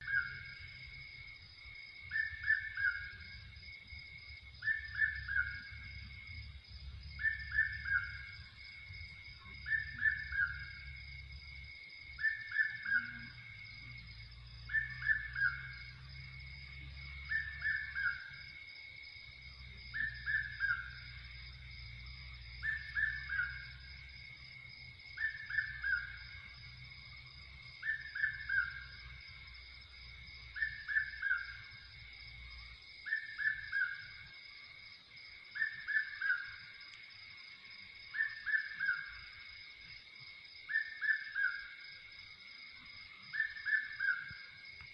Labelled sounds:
Red-chested Cuckoo (Cuculus solitarius)
- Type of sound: song
- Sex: male
- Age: adult
- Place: Mandegee farm, oloitoktok, Kenya
- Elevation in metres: 1500
- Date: 2022-01-22 20:52
- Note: nocturnal song of an individual on top of a tree